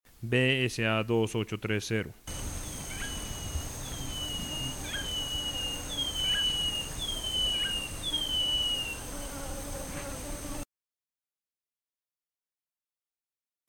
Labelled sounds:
Brown-headed Greenlet (Hylophilus brunneiceps)
- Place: PNN Chiribiquete, cuñaré, Colombia
- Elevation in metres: 350
- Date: 2000-01-11